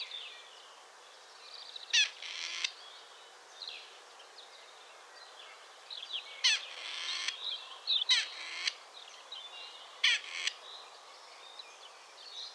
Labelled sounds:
Grey Partridge (Perdix perdix)
- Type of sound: song
- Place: Davron, Yvelines, Île-de-France, France
- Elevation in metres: 110
- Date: 2020-04-25 07:00